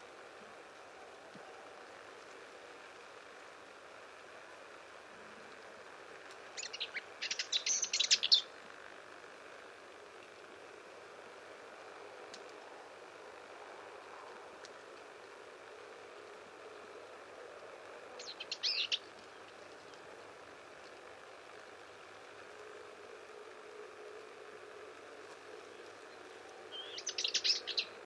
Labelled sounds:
Eastern Subalpine Warbler (Curruca cantillans)
- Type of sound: song